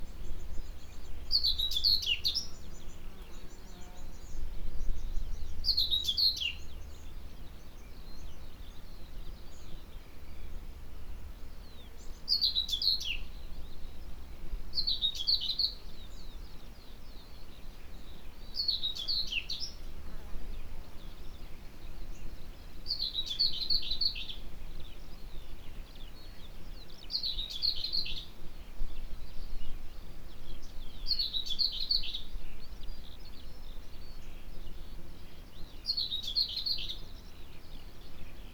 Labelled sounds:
Common Whitethroat (Curruca communis)
- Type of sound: song
- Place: Berlin, Berlin, Germany
- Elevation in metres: 60
- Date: 2017-06-19 09:30